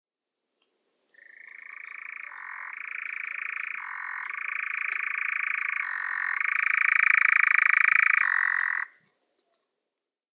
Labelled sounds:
European Nightjar (Caprimulgus europaeus)
- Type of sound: song
- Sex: male
- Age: adult
- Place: Paimpont, la Roncière, France
- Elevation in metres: 180
- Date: 2023-06-18 05:13
- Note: Inside a piece of forest, will be soon shave to crop corn